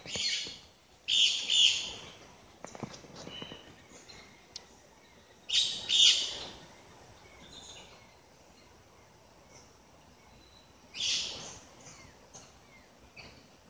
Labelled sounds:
White-crowned Parrot (Pionus senilis)
- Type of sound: call
- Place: Ixtaczoquitlán, Veracruz, Mexico
- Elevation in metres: 1000
- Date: 2020-02-26 10:00